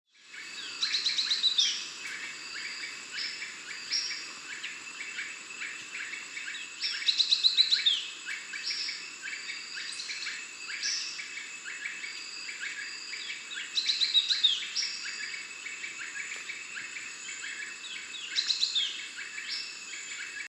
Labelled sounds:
Grey Antwren (Myrmotherula menetriesii)
- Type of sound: call
- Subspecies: cinereiventris
- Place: Brownsberg, Brokopondo, Suriname
- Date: 2014-03-18 11:00